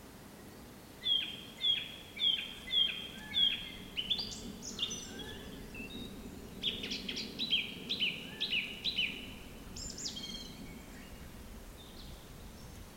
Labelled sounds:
Song Thrush (Turdus philomelos)
- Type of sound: song